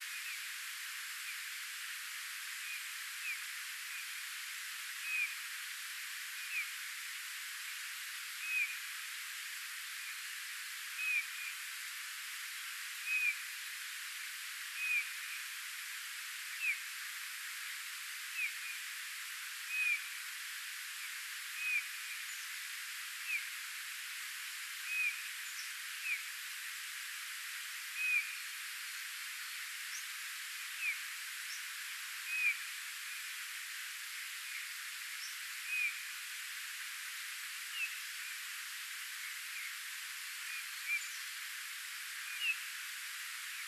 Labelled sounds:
Eurasian Bullfinch (Pyrrhula pyrrhula)
- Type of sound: call
- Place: Siebentischwald, Augsburg, Bavarian Swabia, Bavaria, Germany
- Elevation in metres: 500
- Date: 2015-02-18 08:30